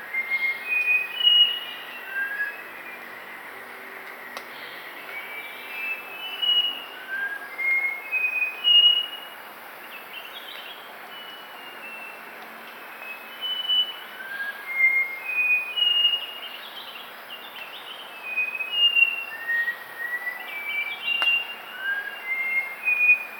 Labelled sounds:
Sooty-capped Babbler (Malacopteron affine)
- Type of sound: song